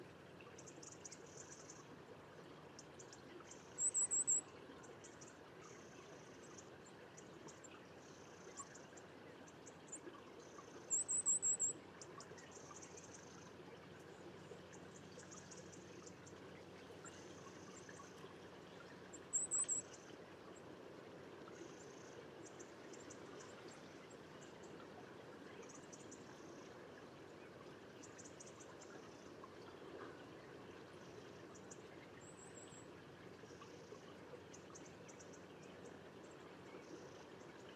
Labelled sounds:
Goldcrest (Regulus regulus)
- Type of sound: call
- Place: Glendoyne, Wexford, County Wexford, Ireland
- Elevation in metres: 30
- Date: 2022-11-30 08:30